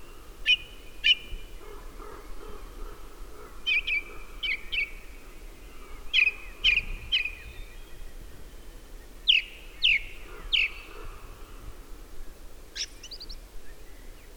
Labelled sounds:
Ring Ouzel (Turdus torquatus)
- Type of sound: song